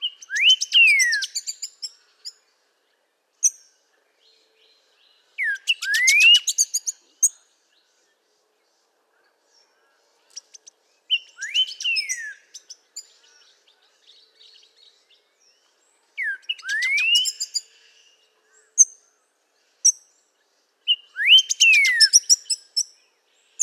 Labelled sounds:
Cinnamon-bellied Saltator (Saltator grandis)